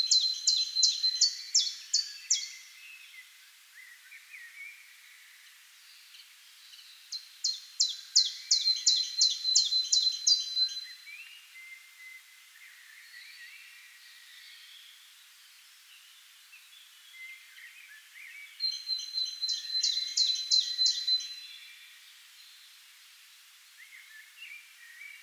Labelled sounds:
Common Chiffchaff (Phylloscopus collybita)
- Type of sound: song